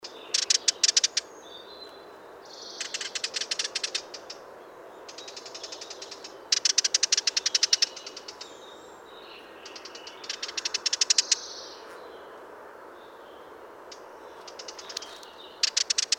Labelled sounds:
Sardinian Warbler (Curruca melanocephala)
- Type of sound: alarm call, call
- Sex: male
- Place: Coll del Bruc, Anoia, Catalunya, Spain
- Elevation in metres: 650
- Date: 2017-05-17 08:30
- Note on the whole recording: Background another bird, possibly a female